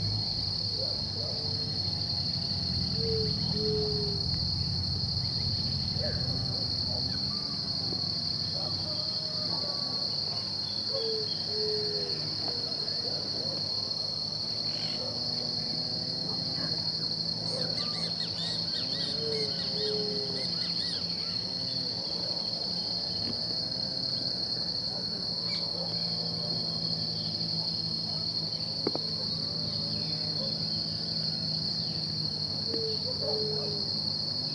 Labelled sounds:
White-tipped Dove (Leptotila verreauxi)
- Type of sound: song